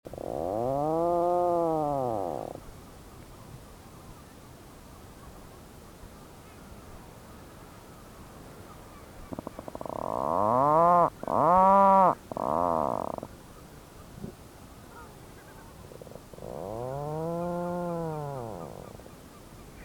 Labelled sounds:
Atlantic Puffin (Fratercula arctica)
- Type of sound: call
- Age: adult
- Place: Skomer, close to the Wardens House., United Kingdom
- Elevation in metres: 0
- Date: 1983-07-13
- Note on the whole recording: from:"Some Skomer sounds", 2004, Rombout de Wijs. In 1982 and 1983 I was a research assistant on Skomer Island for counting, observing and ringing seabirds. In my spare time I made many pictures and also recoded sounds of several birds. The main purpose was to document the state of island life at that time, also enabling me to relive my stay (to some extent) in later years. Sound recordings were made with rather primitive means, two simple microphones mounted in the "focal point" of a plastic umbrella (used as a reflector), a Sony TCS-310 stereo cassette recorder and simple headphones. Only recently I decided to make them better available and therefore digitized them. From 3.5 hours of sounds I extracted this selection for audio cd